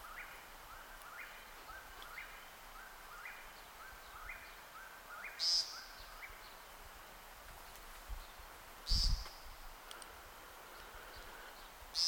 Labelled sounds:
American Woodcock (Scolopax minor)